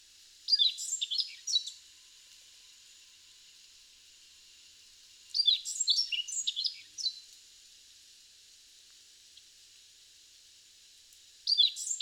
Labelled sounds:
Orange-billed Nightingale-Thrush (Catharus aurantiirostris)
- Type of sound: song
- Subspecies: clarus
- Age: adult
- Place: Concordia Municipality, Sinaloa, Mexico
- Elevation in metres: 2000
- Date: 2020-07-10 10:30